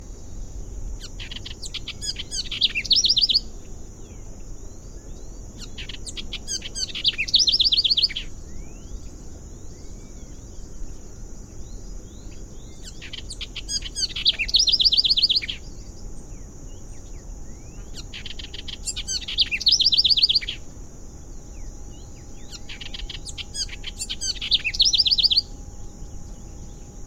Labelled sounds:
House Wren (Troglodytes aedon)
- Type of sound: song
- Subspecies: musculus
- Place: Minatitlan, refineria de SAnta Alejandrina, Veracruz, Mexico
- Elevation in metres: 30
- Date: 2009-05-07 10:30